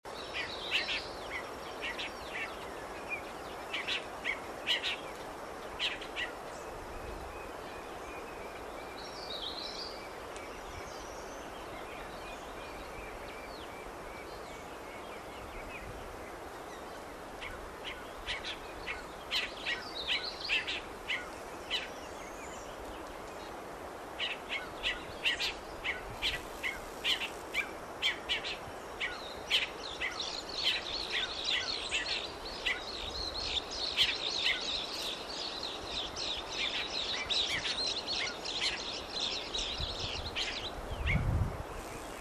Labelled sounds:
Yellow-tailed Oriole (Icterus mesomelas)
- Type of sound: call
- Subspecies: taczanowskii
- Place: El Airo, Espindola, Loja, Ecuador
- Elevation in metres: 1800
- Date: 2013-01-10 15:00